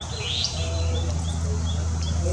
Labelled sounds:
Restless Flycatcher (Myiagra inquieta)
- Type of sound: call
- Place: Deniliquin, NSW, Australia
- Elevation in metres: 90
- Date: 2020-11-14 16:12